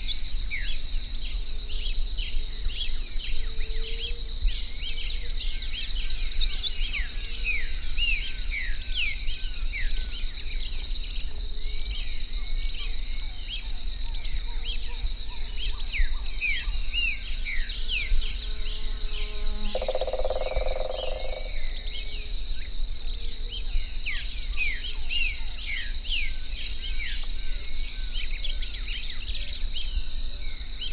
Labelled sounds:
Tropical Gnatcatcher (Polioptila plumbea)
- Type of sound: song